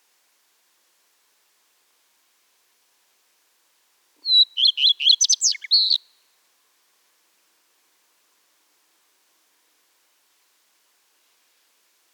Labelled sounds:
Common Redstart (Phoenicurus phoenicurus)
- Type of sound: song